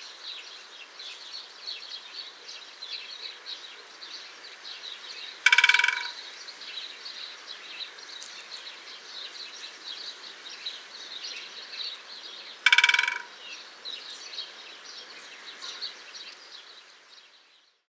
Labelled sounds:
Great Spotted Woodpecker (Dendrocopos major)
- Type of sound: drumming